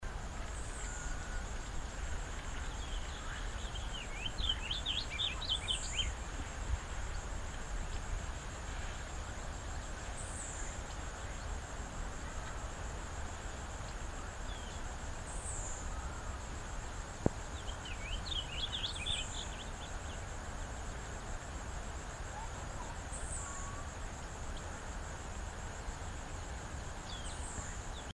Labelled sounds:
Blue-black Grassquit (Volatinia jacarina)
- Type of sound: song
- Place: Rancho Cielito, Tamaulipas, Mexico
- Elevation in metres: 140
- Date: 1989-08-11
- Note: Natural song from field edge